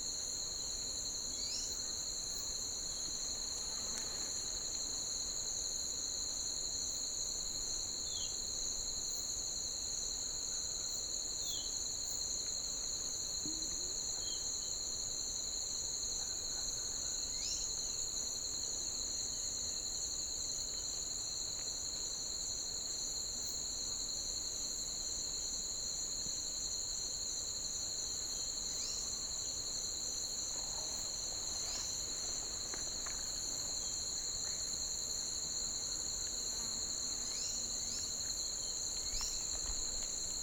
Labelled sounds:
Tagula White-eye (Zosterops meeki)
- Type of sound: call